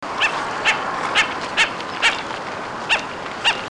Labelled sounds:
White-backed Stilt (Himantopus melanurus)
- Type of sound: call
- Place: Huacarpay lake and wetlands - Cusco, Peru
- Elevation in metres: 3080
- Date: 2007-12-09 09:00